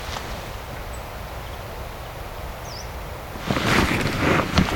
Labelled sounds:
Yellow-browed Warbler (Phylloscopus inornatus)
- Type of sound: call
- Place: Great Britain (near Titchfield), Hampshire, England, United Kingdom
- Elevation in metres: 10
- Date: 2020-10-28 17:00
- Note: Called again at dusk